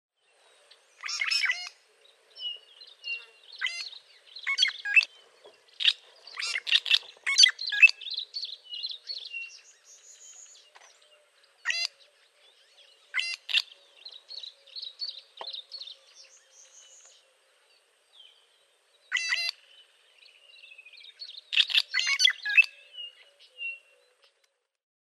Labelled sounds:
Fork-tailed Drongo (Dicrurus adsimilis)
- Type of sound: call
- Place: Punda Maria area, Kruger National Park, Limpopo, South Africa
- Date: 2013-02-06 16:00